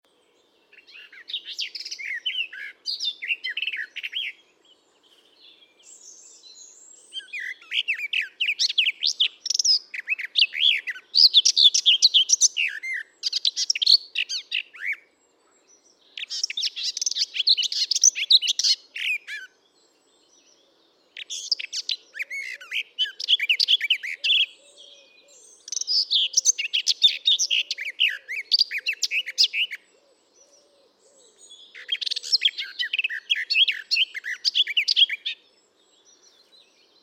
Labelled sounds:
Garden Warbler (Sylvia borin)
- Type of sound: song
- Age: adult
- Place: Geel, Antwerpen, Vlaanderen, Belgium
- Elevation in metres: 20
- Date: 2020-05-07 09:10